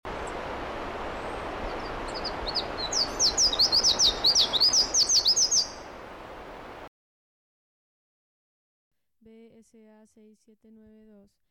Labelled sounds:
Golden-fronted Whitestart (Myioborus ornatus)
- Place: Parque Regional Ucumarí, Colombia
- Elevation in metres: 2250
- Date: 2001-07-16